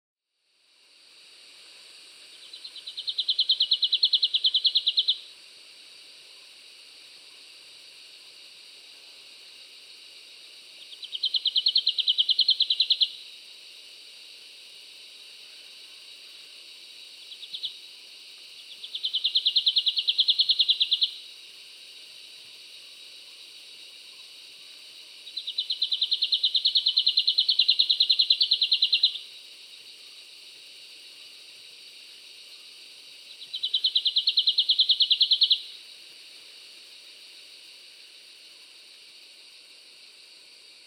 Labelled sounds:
Black-eared Shrike-babbler (Pteruthius melanotis)
- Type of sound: song
- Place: Old road area. Fraser's Hill (Bukit Fraser), Pahang, Malaysia
- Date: 2014-05-27 15:00